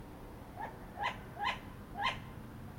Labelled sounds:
Tawny Owl (Strix aluco)
- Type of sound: call
- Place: Sainte-Foy-d'Aigrefeuille, Haute-Garonne, Occitanie, France
- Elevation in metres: 170
- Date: 2019-05-14 02:30